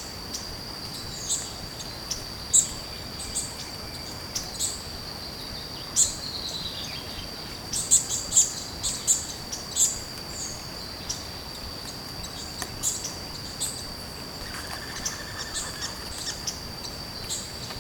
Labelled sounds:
Golden-crowned Warbler (Basileuterus culicivorus)